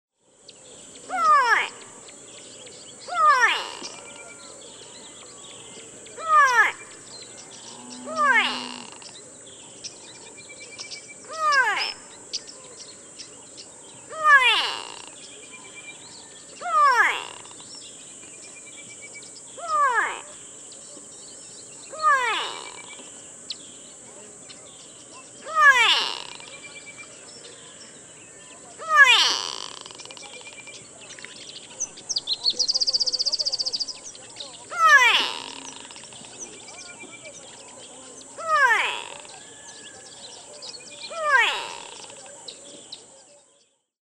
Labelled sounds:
Grey Go-away-bird (Crinifer concolor)
- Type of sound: call
- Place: Okavango river area, Rundu, Namibia
- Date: 2016-11-17 7:30